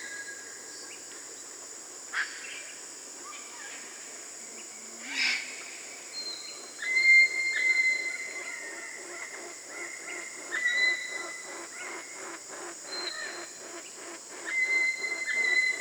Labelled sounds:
Eclectus Parrot (Eclectus roratus)
- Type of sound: call
- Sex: male
- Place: Waigeo, Raja Ampat Islands, West Papua, Indonesia
- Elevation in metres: 750
- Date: 2014-12-29 10:03